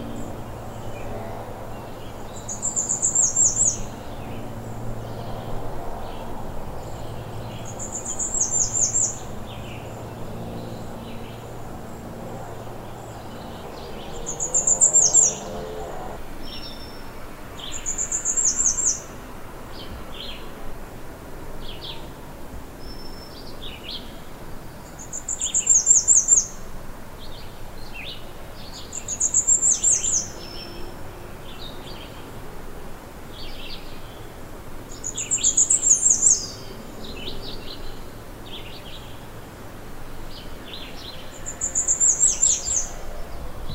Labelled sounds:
Cape May Warbler (Setophaga tigrina)
- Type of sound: song